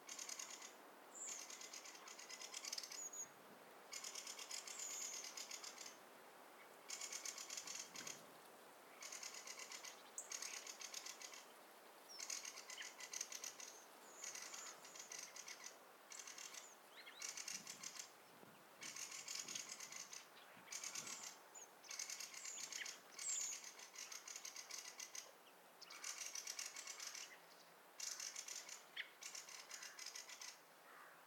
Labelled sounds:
Mistle Thrush (Turdus viscivorus)